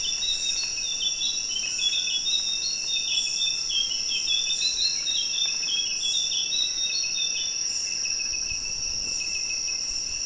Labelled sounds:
Forest Robin (Stiphrornis erythrothorax)
- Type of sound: song
- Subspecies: sanghensis
- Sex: male
- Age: adult
- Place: Djomo, Bayanga, Sangha-Mbare, Central African Republic
- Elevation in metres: 380
- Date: 2021-02-14 06:00